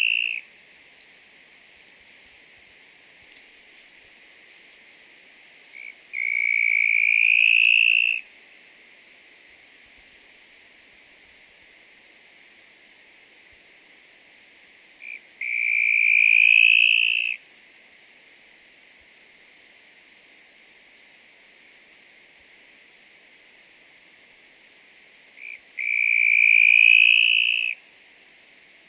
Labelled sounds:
Stripe-headed Antpitta (Grallaria andicolus)
- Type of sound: song